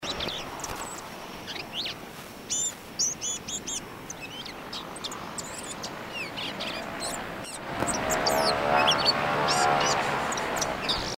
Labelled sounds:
Blue-grey Gnatcatcher (Polioptila caerulea)
- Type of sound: call, song
- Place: Dry Tortugas National Park, Florida, United States
- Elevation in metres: 0
- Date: 2013-04-06 07:00
- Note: Bird singing from one of the trees in the grounds of the fort boat plane taking off in the background at the end